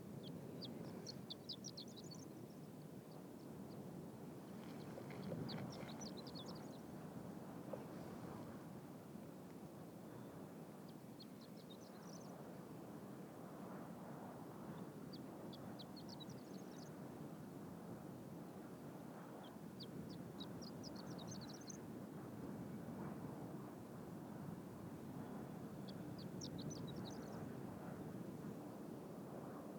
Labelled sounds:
Horned Lark (Eremophila alpestris)
- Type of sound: song
- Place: Rosamond, Kern County, California, United States
- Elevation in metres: 850
- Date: 2015-04-21 09:40
- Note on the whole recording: This minute+ recording documents 13 aerial songs of a Horned Lark. This recording was made with an iPhone 4s with a Sennheiser shotgun microphone and Røde Rec application. This recording has not been modified or edited